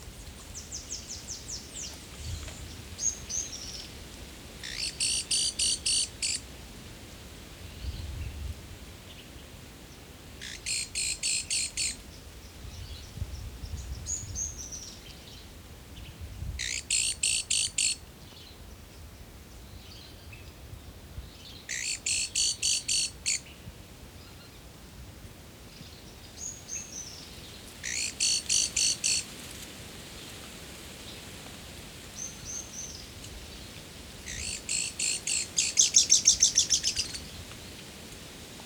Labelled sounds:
Reiser's Tyrannulet (Phyllomyias reiseri)
- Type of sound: call, song
- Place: Poções, Bahia, Brazil
- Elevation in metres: 1000
- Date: 2016-08-18 11:00